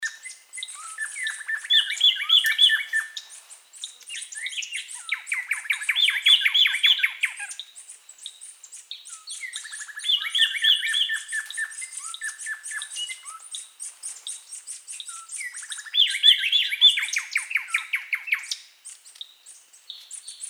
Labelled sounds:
Sepia-brown Wren (Cinnycerthia olivascens)
- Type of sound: call, song
- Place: ECOAN Lodge, Abra Patricia, San Martin, Peru
- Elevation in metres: 2200
- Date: 2013-07-01 17:30